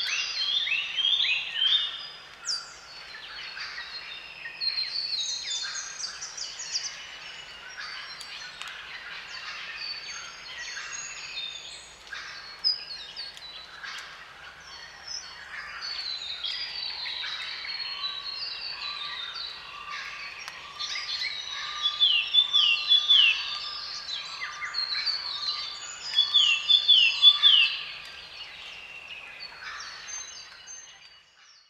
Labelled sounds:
Leaden Flycatcher (Myiagra rubecula)
- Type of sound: song